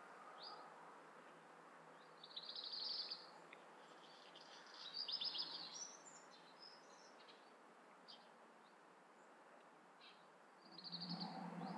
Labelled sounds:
Black Redstart (Phoenicurus ochruros)
- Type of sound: song